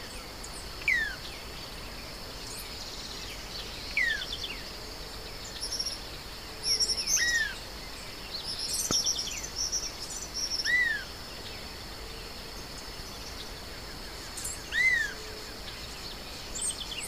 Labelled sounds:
Large Elaenia (Elaenia spectabilis)
- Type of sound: call, song
- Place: Faxinal dos Guedes, Santa Catarina, Brazil
- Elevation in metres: 700
- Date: 2019-10-03 07:24